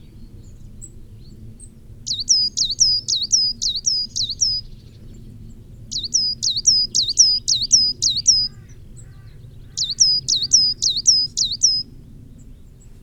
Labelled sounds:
Coal Tit (Periparus ater)
- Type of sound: song